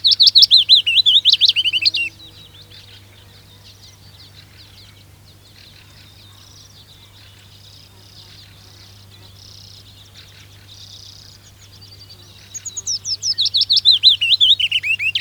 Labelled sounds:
Willow Warbler (Phylloscopus trochilus)
- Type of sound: song